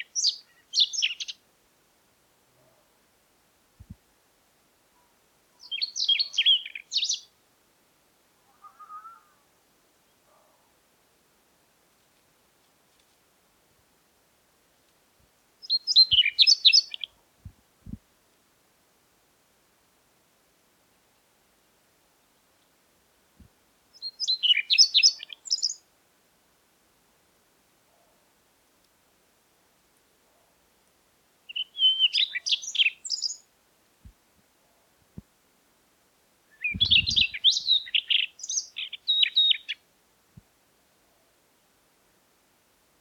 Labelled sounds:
Siberian Rubythroat (Calliope calliope)
- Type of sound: song